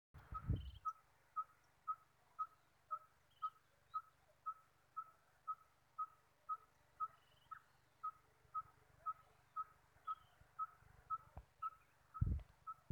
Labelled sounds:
Red-fronted Tinkerbird (Pogoniulus pusillus)
- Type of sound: song
- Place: kwakilusu, oloitoktok, Kenya
- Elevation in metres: 1400
- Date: 2017-06-12 08:20
- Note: Habitat:acacia woodland